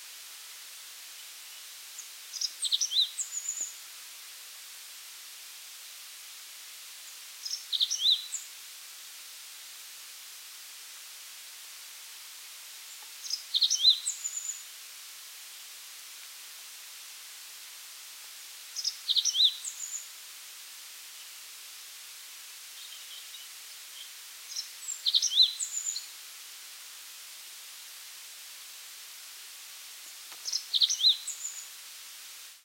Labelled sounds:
Rock Bunting (Emberiza cia)
- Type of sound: song
- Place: Castellane, Alpes-de-Haute-Provence, Provence-Alpes-Côte d'Azur, France
- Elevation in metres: 1400
- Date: 2019-07-03 17:00